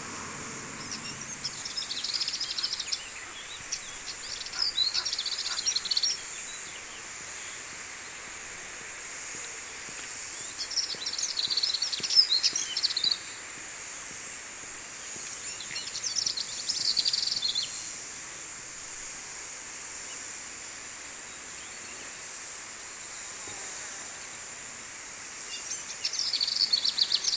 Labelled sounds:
Marmora's Warbler (Curruca sarda)
- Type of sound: song